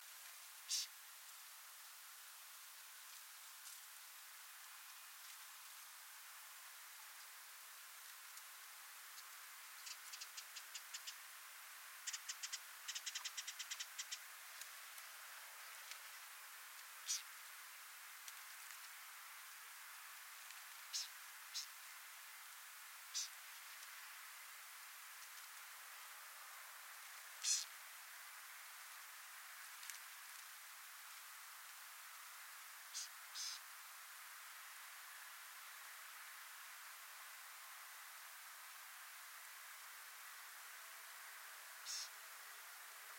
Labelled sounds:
Black-tailed Gnatcatcher (Polioptila melanura)
- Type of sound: call
- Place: Lake Havasu, Mohave County, Arizona, United States
- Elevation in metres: 140
- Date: 2013-01-23 12:30
- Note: Vocalizations given after apparent pair from XC119772 and XC119773 joined up and began foraging together. One (or both?) began giving this unusual call